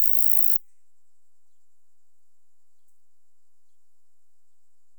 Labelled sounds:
Greek Predatory Bush-cricket (Saga hellenica)
- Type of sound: calling song
- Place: Epirus, S of Aggelon Katafigi, 2-3 km NW Aspraggeli 14.VII.2023 loc 2, Greece
- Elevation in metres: 950
- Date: 2023-07-21 18:10